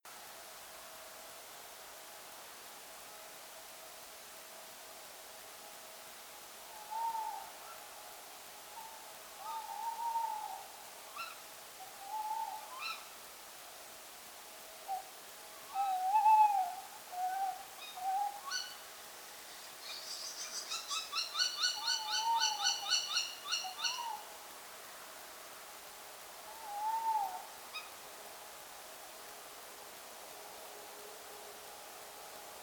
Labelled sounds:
Tawny Owl (Strix aluco)
- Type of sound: duet
- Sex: female, male
- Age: adult
- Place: Gütersloh (near Steinhagen), Detmold, Nordrhein-Westfalen, Germany
- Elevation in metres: 100
- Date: 2021-03-01 22:00
- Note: Audiomoth v1.1.0 Noise reduction and amplification